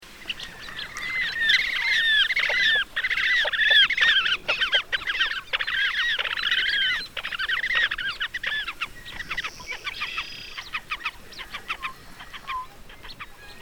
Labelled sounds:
Horned Grebe (Podiceps auritus)
- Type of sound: call
- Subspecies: cornutus
- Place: Burke County prairie potholes, North Dakota, United States
- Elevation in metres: 750
- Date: 2012-06-08 10:00
- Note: calls from a pair of birds as one of the pair swam up to the other which was sitting on a nest near a road, on a medium sized prairie pothole